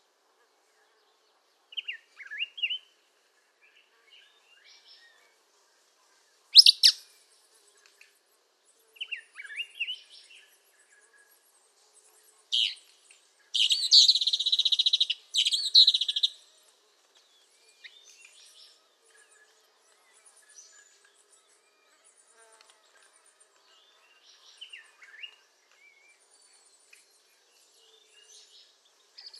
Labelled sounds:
Sulphur-bellied Flycatcher (Myiodynastes luteiventris)
- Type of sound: call